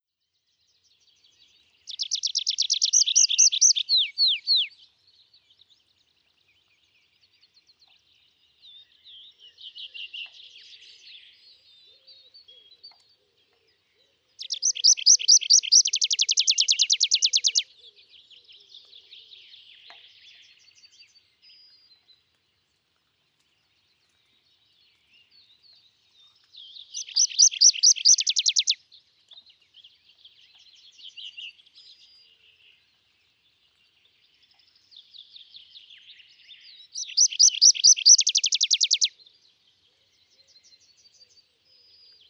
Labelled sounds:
Tree Pipit (Anthus trivialis)
- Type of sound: song
- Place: RC-flygfältet, Vännäs Municipality, Västerbottens län, Sweden
- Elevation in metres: 80
- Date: 2022-05-29 07:00